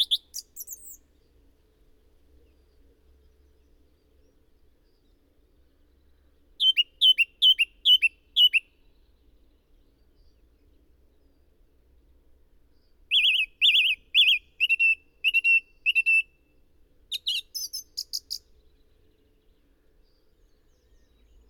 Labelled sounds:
Song Thrush (Turdus philomelos)
- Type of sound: song